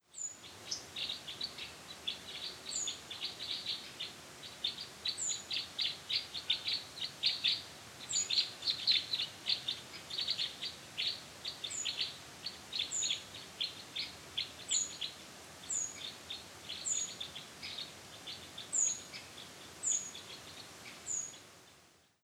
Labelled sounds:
Red Crossbill (Loxia curvirostra)
- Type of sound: flight call
- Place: Sönnerstgrundet, Umeå, Västerbottens län, Sweden
- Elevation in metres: 0
- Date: 2022-09-04 16:00
- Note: Call type N4. Unattended recording